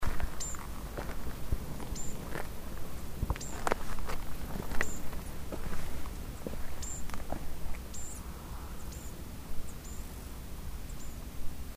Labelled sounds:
Black-capped Warbling Finch (Microspingus melanoleucus)
- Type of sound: call
- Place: Aeropuerto de la ciudad de La Rioja, prov. La Rioja, Argentina
- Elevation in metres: 200
- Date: 2012-04-25